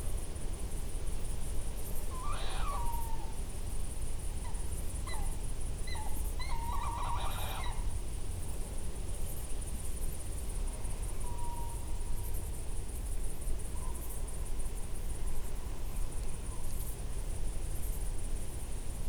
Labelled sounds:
Tawny Owl (Strix aluco)